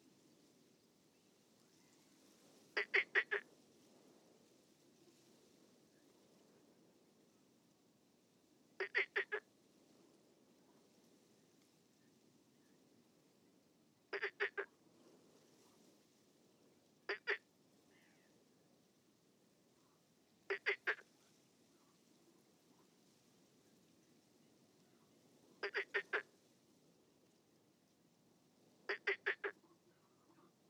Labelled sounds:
Balkan frog (Pelophylax kurtmuelleri)
- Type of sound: advertisement call